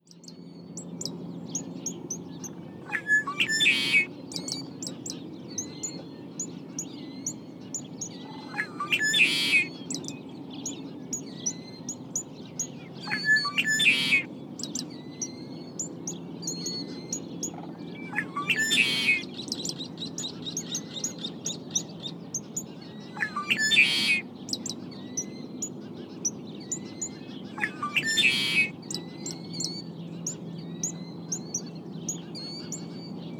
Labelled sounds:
Red-winged Blackbird (Agelaius phoeniceus)
- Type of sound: call, song
- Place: Merced National Wildlife Refuge, Merced County, California, United States
- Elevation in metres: 30
- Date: 2017-02-13 9:30
- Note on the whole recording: Nice pattern: the "conk-coree" call followed by two or three call notes of one type, then several call notes of another type. This pattern repeated 21 times then ended with 4 more notes of two types